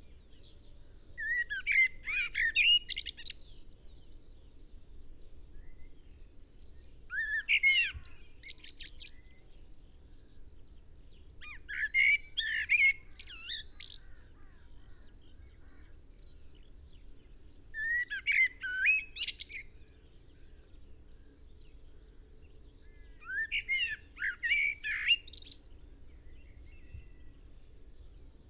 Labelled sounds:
Common Blackbird (Turdus merula)
- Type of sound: song